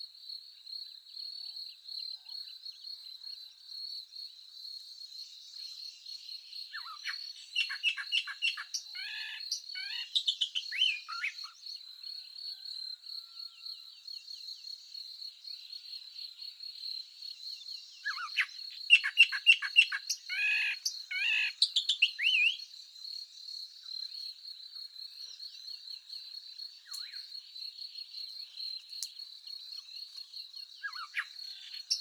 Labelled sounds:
Blue Mockingbird (Melanotis caerulescens)